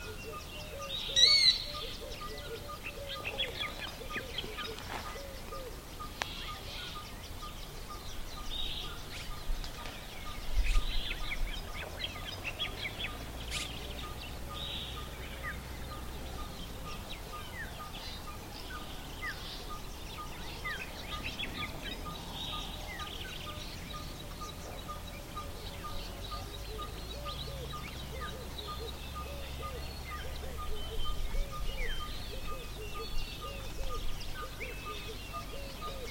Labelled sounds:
Knysna Woodpecker (Campethera notata)
- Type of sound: call
- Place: Port Alfred (near Bathurst), Western District, Eastern Cape, South Africa
- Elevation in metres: 240
- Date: 2014-12-13 08:30